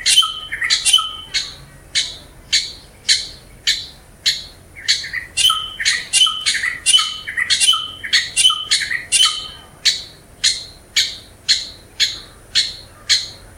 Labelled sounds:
Greater Racket-tailed Drongo (Dicrurus paradiseus)